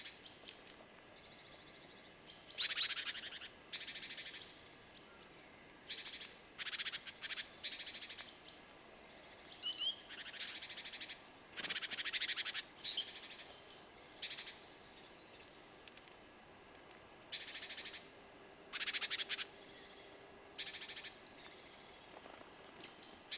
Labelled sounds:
Great Tit (Parus major)
- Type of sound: call